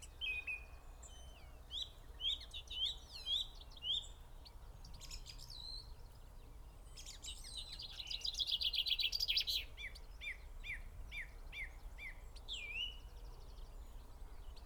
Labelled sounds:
Common Chaffinch (Fringilla coelebs)
- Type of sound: song